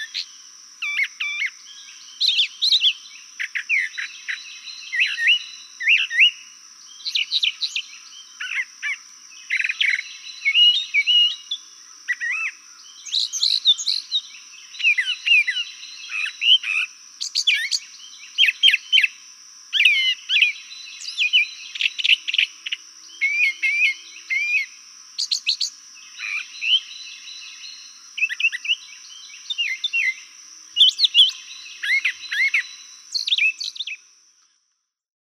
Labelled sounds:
Brown Thrasher (Toxostoma rufum)
- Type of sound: song